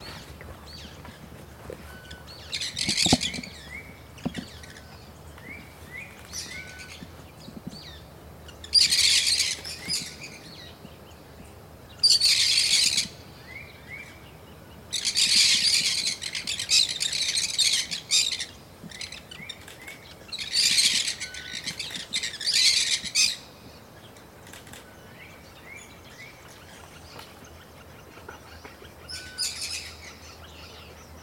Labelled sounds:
El Oro Parakeet (Pyrrhura orcesi)
- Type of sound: call
- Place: Piñas (near Moromoro), Piñas, El Oro, Ecuador
- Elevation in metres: 1000
- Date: 2022-11-08 10:00